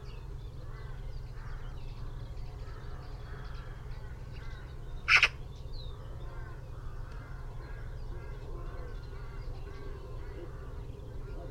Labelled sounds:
Eurasian Magpie (Pica pica)
- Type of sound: call